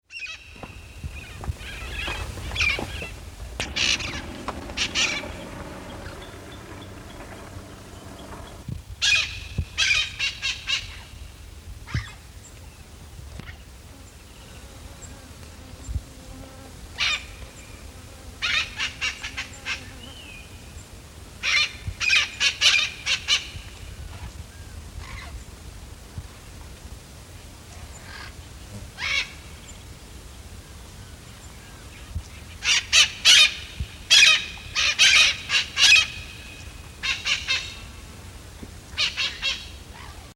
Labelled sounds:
Cordilleran Parakeet (Psittacara frontatus)
- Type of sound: call
- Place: Balsas, Amazonas, Peru
- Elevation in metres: 960
- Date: 2006-02-25 08:00